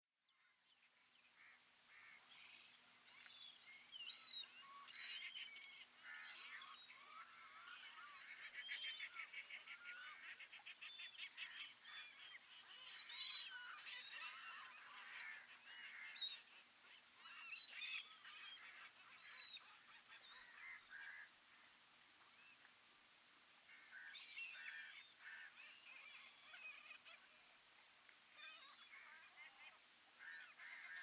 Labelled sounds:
White-eyed Gull (Ichthyaetus leucophthalmus)
- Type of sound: call
- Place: Jazan-North Corniche Park, Saudi Arabia
- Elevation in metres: 0
- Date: 2022-08-20 12:00
- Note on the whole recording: Laughing calls given erratically by birds in loafing, non-breeding flock of c100, all first-cycle and second-cycle individuals. High pass filter (2000Hz/12db) applied. Same as XC744845 and XC744846; also House Crow